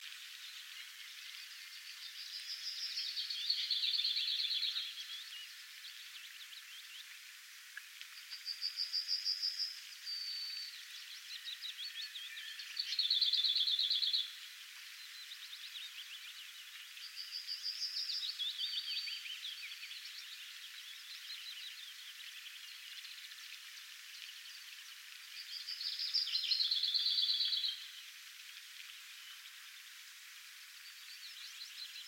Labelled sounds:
Lesser Whitethroat (Curruca curruca)
- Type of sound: song
- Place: Bakkejord, Tromsø, Norway
- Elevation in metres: 35
- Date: 2016-06-16 08:00
- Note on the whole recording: Singing in birch forest/shrubbery